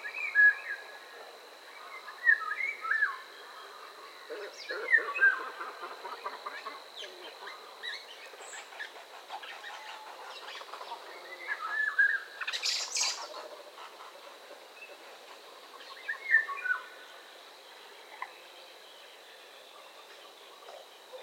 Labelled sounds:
Eurasian Golden Oriole (Oriolus oriolus)
- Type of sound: song